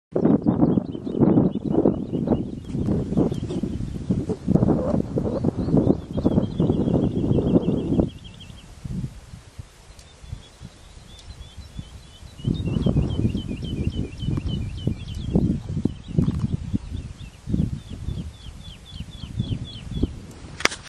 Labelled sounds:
Woodlark (Lullula arborea)
- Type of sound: song
- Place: Petreștii de Jos, Comuna Petreștii de Jos, Județul Cluj, Romania
- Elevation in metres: 750
- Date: 2020-03-03 13:30